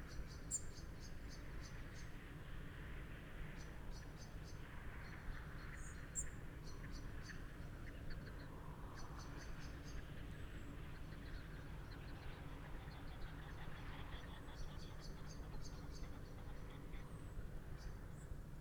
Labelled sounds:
European Robin (Erithacus rubecula)
- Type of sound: song